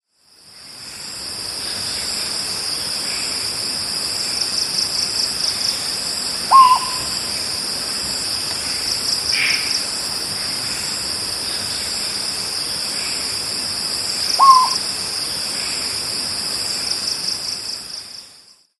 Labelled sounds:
Sunda Scops Owl (Otus lempiji)
- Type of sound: call
- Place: KSNP; Kuala Selangor, Selangor, Malaysia
- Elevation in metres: 10
- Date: 2016-01-01 20:30